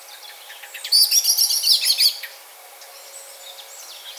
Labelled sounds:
Common Blackbird (Turdus merula)
- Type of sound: alarm call
- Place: Ervedal, Avis, Portalegre, Portugal
- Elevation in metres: 200
- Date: 2023-12-10 11:00